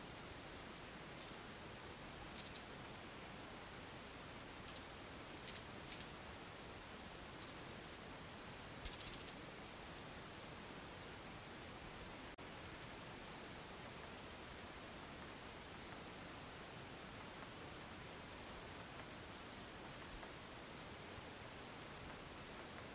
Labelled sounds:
Long-tailed Tit (Aegithalos caudatus)
- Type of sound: call